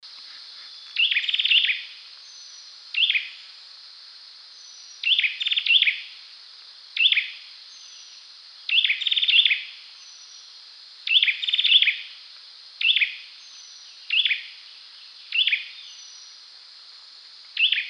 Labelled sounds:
Olive-backed Tailorbird (Orthotomus sepium)
- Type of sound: song, pair
- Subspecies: sepium
- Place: Mt Ijen access road, Kabupaten Banyuwangi, Jawa Timur, Indonesia
- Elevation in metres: 1000
- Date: 2019-02-18 16:44